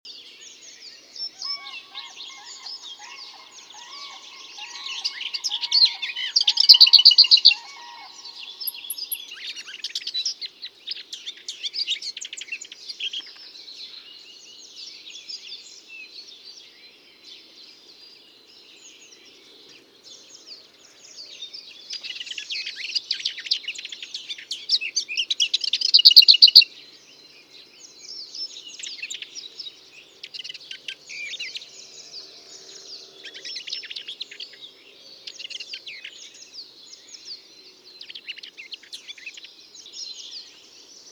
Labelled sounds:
Lesser Whitethroat (Curruca curruca)
- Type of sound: song
- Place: Källedalen, Fröstorp, Tibro, Västergötland, Sweden
- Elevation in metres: 140
- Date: 2013-05-09 06:07